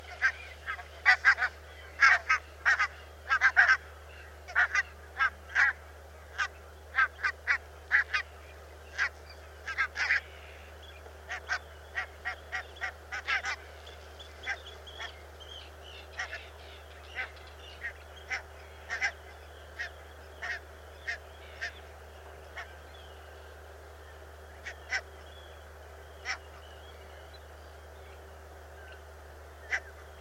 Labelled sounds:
Barnacle Goose (Branta leucopsis)
- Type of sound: alarm call, song
- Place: Ny-Ålesund, Svalbard, Norway
- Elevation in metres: 10
- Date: 2014-07-07 05:00
- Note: Arctic tundra